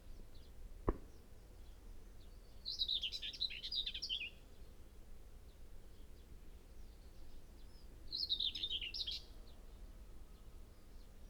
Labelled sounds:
Common Whitethroat (Curruca communis)
- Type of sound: song
- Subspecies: communis
- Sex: male
- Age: adult
- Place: Ryedale District (near Malton), North Yorkshire, England, United Kingdom
- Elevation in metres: 170
- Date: 2021-07-22 07:13